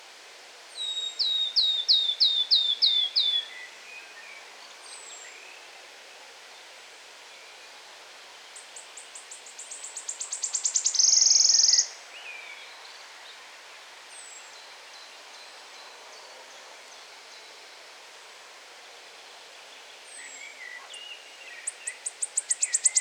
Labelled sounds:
Wood Warbler (Phylloscopus sibilatrix)
- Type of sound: song
- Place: Miesbach (near Schliersee), Oberbayern, Bayern, Germany
- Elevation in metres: 900
- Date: 2019-05-31 08:00